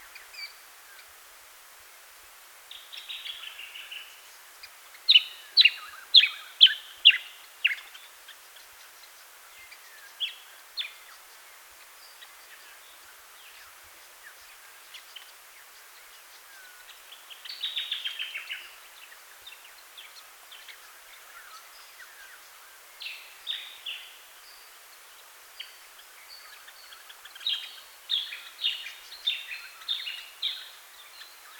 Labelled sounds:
Yellow-faced Honeyeater (Caligavis chrysops)
- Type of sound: call, song
- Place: 'Warriwillah', Michelago, New South Wales, Australia
- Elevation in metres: 700
- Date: 2017-03-23 08:30